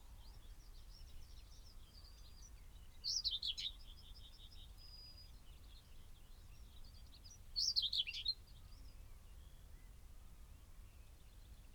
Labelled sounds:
Common Whitethroat (Curruca communis)
- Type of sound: song